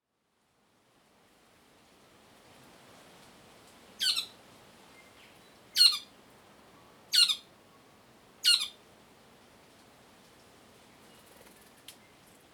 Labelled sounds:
North Island Saddleback (Philesturnus rufusater)
- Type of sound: call
- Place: Lady Alice Island, Whangarei District, Northland, New Zealand
- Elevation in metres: 20
- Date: 2021-08-12 13:30
- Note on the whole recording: Recorder on a passive recorder left by a pool in a dried up creek birds where birds were coming down to bathe